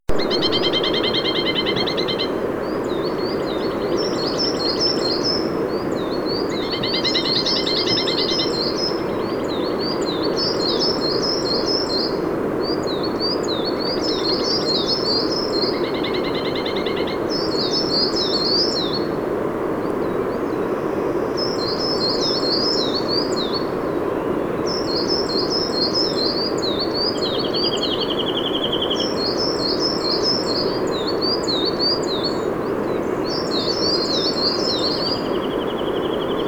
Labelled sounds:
Corsican Nuthatch (Sitta whiteheadi)
- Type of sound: call, song
- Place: Vivario, Haute-Corse, Corsica, France
- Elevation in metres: 1100
- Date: 2014-04-25 08:00
- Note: Recording starts with several times kee-kee-kee (contact?) call and counter calling bird in the background followed by two times song starting 0:26 sec. Coal tit dominantly present in recording